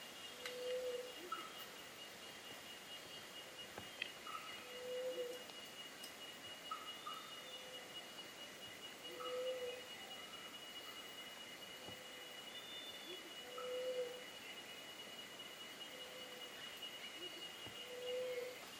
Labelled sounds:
Grey-fronted Dove (Leptotila rufaxilla)
- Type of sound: song
- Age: adult
- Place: Porto Franco, Maranhão Ecopousada Brasil, Brazil
- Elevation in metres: 280
- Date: 2022-12-01 10:37
- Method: in the hand